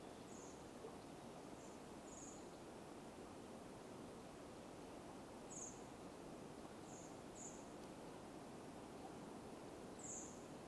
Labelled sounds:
Common Blackbird (Turdus merula)
- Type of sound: call, flight call, nocturnal flight call
- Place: Filey, North Yorkshire, United Kingdom
- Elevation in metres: 50
- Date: 2020-11-09 03:00